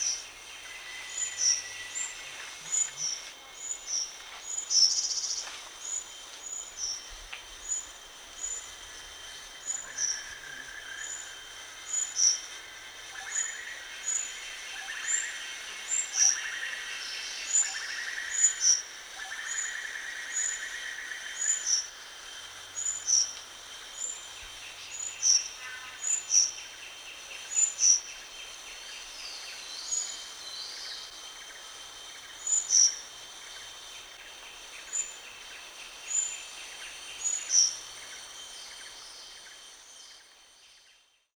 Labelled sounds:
Rufous-chested Flycatcher (Ficedula dumetoria)
- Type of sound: call